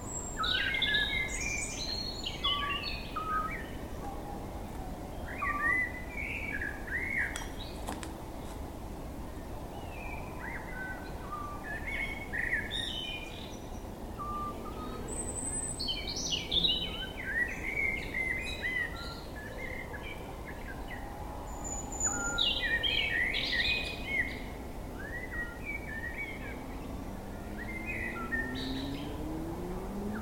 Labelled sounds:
Eurasian Scops Owl (Otus scops)
- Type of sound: song